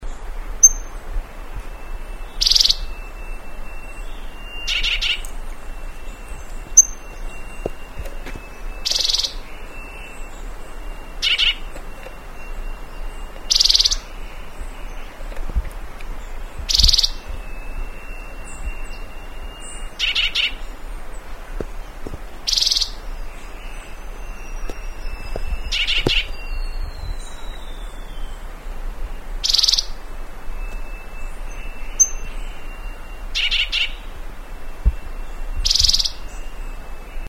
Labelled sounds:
Green-chinned Euphonia (Euphonia chalybea)
- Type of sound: call, song
- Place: Estrada das Agulhas Negras, Parque Nacional Itatiaia, Itamonte, Minas Gerais, Brazil
- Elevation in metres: 1900
- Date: 2007-04-30
- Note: a male, after playback